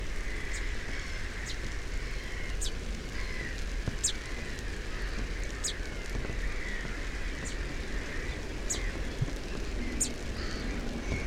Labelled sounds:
Common Chaffinch (Fringilla coelebs)
- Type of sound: begging call, call
- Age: juvenile
- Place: Ireland (near Tacumshane), Wexford, County Wexford, Ireland
- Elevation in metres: 0
- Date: 2021-06-23 18:00